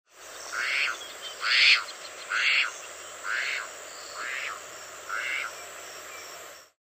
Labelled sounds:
Yellow-billed Duck (Anas undulata)
- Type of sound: call
- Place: Nylsvley Nature Reserve, Limpopo, South Africa
- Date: 2013-02-02 19:00